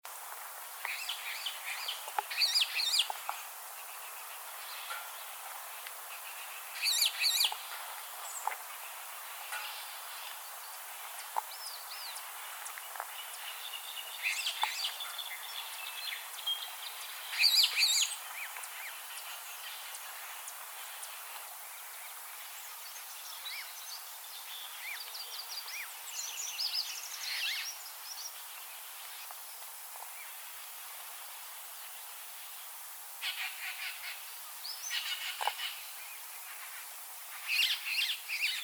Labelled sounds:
Dwarf Jay (Cyanolyca nanus)
- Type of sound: call
- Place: La Cumbre, Cerro San Felipe, Oaxaca, Mexico
- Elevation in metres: 2800
- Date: 2000-03-17 09:15
- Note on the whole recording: Calls from small group in humid pine-oak forest